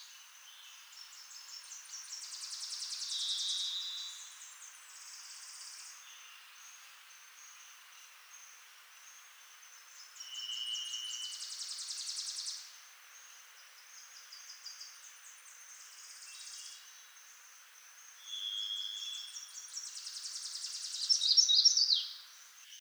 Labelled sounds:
Magnolia Warbler (Setophaga magnolia)
- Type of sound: song